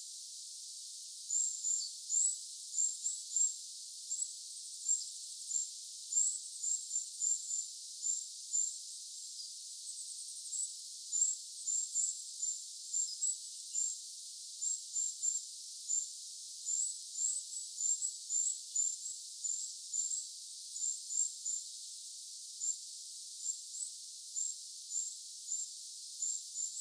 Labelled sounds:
Goldcrest (Regulus regulus)
- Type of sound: call